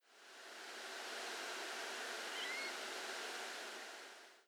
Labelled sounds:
Little Grebe (Tachybaptus ruficollis)
- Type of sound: flight call
- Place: Tychy Hetmańska (near Tychy), Tychy, śląskie, Poland
- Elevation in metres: 260
- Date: 2019-06-17 00:36